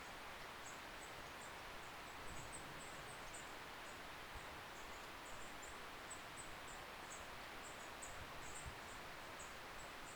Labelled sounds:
Long-tailed Tit (Aegithalos caudatus)
- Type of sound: call
- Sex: female, male
- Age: adult
- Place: Rum Ferry Terminal, Highland Council, Scotland, United Kingdom
- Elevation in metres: 20
- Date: 2021-11-11 09:20